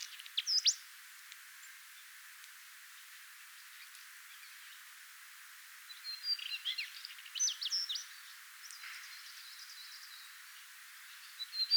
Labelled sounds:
Daurian Redstart (Phoenicurus auroreus)
- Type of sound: song